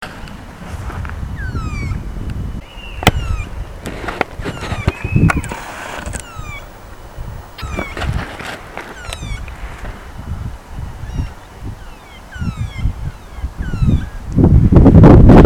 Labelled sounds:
Spotted Nutcracker (Nucifraga caryocatactes)
- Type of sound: call
- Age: juvenile
- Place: Khonuu, Momskiy Natsional'nyy Ulus, Respublika Sakha (Yakutiya), Russian Federation
- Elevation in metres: 200
- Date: 2018-07-12 19:00